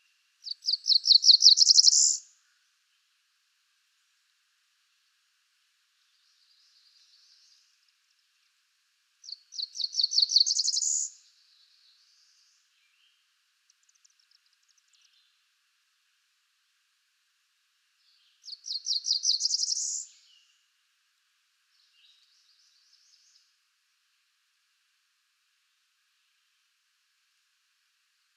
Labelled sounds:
Cerulean Warbler (Setophaga cerulea)
- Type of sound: song